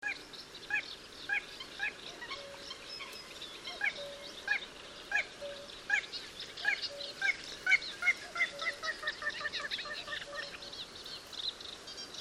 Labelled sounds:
Little Crake (Zapornia parva)
- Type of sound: call
- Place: Uckermark (near Boitzenburger Land), Brandenburg, Germany
- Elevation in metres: 70
- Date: 2021-05-15 10:00